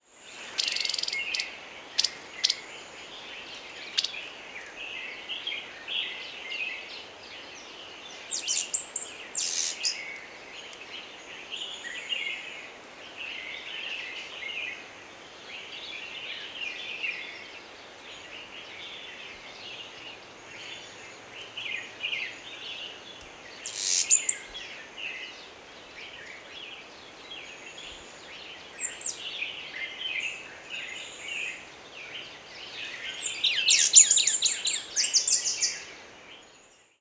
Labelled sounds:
Mauritius Fody (Foudia rubra)
- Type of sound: call
- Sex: female, male
- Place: Alexandra Falls Car Park, Black River Gorges National Park, Savanne District, Mauritius
- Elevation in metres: 650
- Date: 2017-10-04 18:05
- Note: A male bringing materials to its nest. The female is calling nearby. High-pass filtered (1000Hz, 6dB)